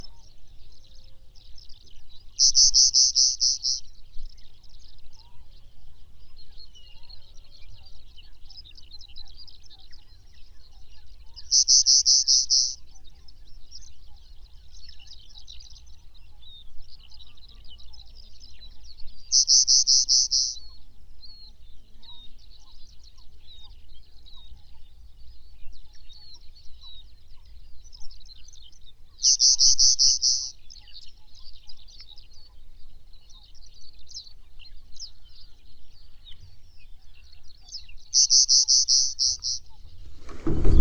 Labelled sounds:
Pallas's Reed Bunting (Emberiza pallasi)
- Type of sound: song
- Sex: male
- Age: adult
- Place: Högönö-Taranaiin-Hüree, Rashaant, Bulgan, Mongolia
- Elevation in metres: 1300
- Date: 2023-06-02 06:02